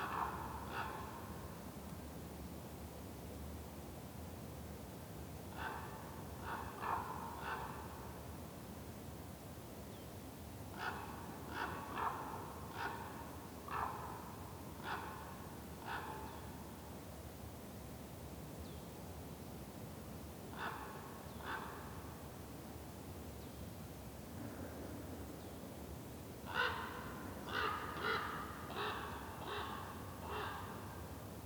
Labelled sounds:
Northern Raven (Corvus corax)
- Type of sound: call